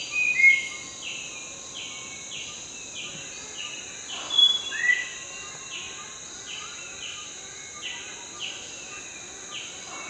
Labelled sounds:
Brown-chested Alethe (Chamaetylas poliocephala)
- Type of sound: call
- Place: Kakamega Forest Reserve, Kenya
- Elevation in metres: 1600
- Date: 2023-06-06 07:00